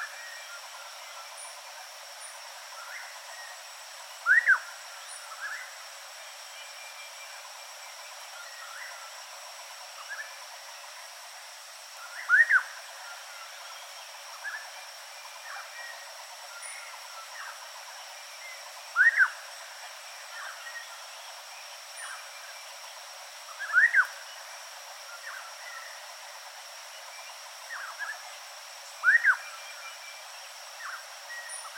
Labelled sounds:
Grey-sided Scimitar Babbler (Erythrogenys swinhoei)
- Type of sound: song